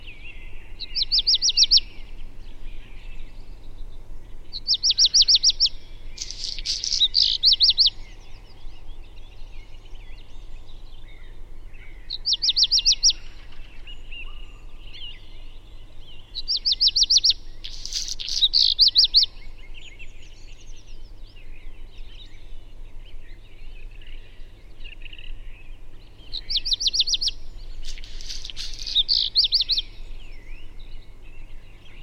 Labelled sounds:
Black Redstart (Phoenicurus ochruros)
- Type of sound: song
- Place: Jönköping, Jönköpings län, Sweden
- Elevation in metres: 240
- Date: 2016-04-09 05:30